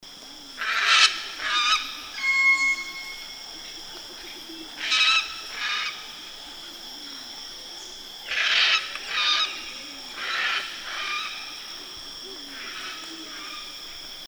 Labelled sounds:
Pesquet's Parrot (Psittrichas fulgidus)
- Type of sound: call
- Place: Keki Lodge area, Madang Province, Papua New Guinea
- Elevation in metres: 900
- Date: 2015-08-02 13:06